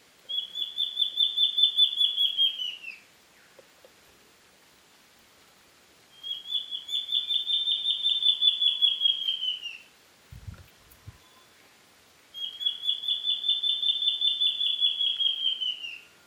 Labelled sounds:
Black-faced Antbird (Myrmoborus myotherinus)
- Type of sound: song
- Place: Sinop, Cascalheiras - Mato Grosso, Brazil
- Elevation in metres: 340
- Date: 2022-09-22 8:33